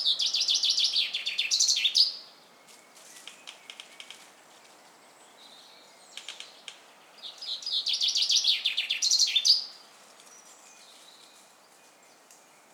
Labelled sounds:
Common Chaffinch (Fringilla coelebs)